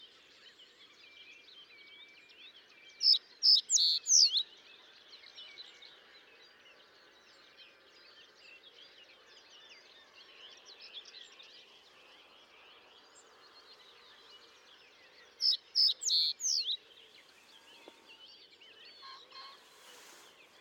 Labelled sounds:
Common Reed Bunting (Emberiza schoeniclus)
- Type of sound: song
- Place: Wageningen, Wageningen, Gelderland, Netherlands
- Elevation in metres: 10
- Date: 2017-06-11 06:00
- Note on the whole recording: Bird singing in grass, ~ 1 m high